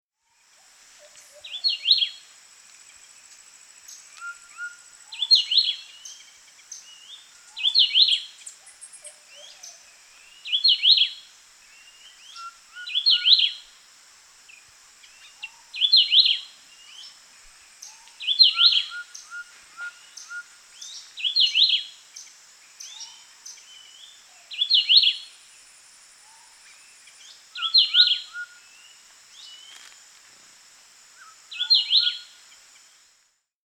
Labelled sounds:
Dusky-capped Greenlet (Pachysylvia hypoxantha)
- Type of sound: song
- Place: ACTS Explornapo, Loreto, Peru
- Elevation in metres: 120
- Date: 2010-07-24 9:00